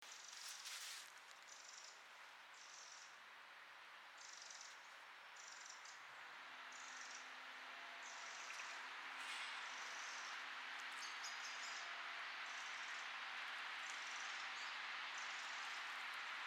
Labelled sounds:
Eurasian Wren (Troglodytes troglodytes)
- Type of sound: call
- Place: Hamburg, Hamburg, Germany
- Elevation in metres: 20
- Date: 2016-09-19 07:45